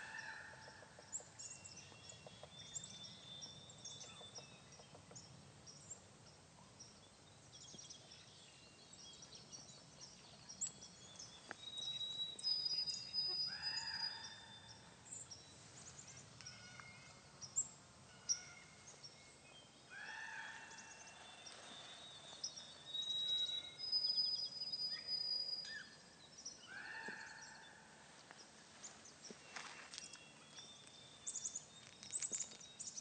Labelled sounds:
White-throated Sparrow (Zonotrichia albicollis)